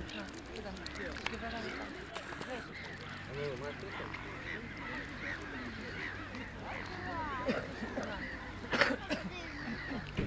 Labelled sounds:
Mute Swan (Cygnus olor)
- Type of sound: call